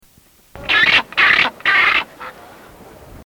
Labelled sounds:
Southern Rockhopper Penguin (Eudyptes chrysocome)
- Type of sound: call
- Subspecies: chrysocome
- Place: West Point Island, Falkland Islands, United Kingdom
- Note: Previously published on AVoCet as AV7565. Certainty: 100%. ID determined by: seen. GPS: GeoHack. digitized from cassette